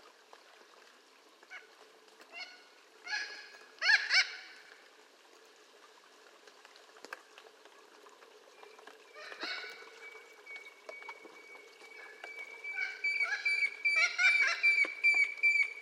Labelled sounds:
Thick-billed Parrot (Rhynchopsitta pachyrhyncha)
- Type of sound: call